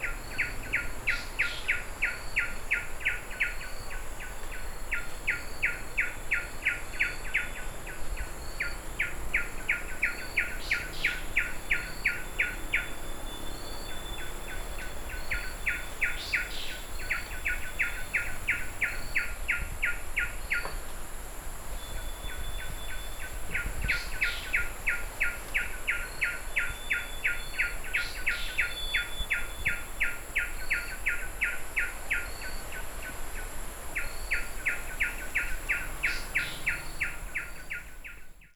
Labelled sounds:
Pin-striped Tit-Babbler (Mixornis gularis)